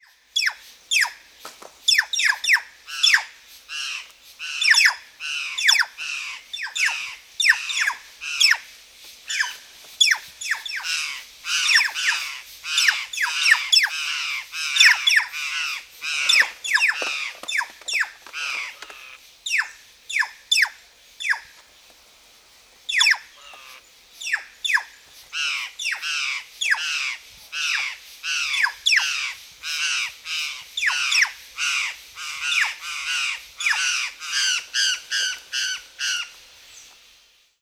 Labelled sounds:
Plush-crested Jay (Cyanocorax chrysops)
- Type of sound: call
- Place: Fazenda Bacury, Anhembi, São Paulo, Brazil
- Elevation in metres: 550
- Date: 2012-11-20 13:00
- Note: In the edge of a pousada garden, a mixture of forest and agricultural area